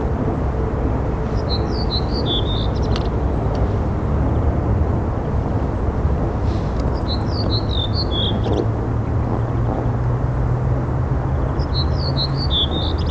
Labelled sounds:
Redwing (Turdus iliacus)
- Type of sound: song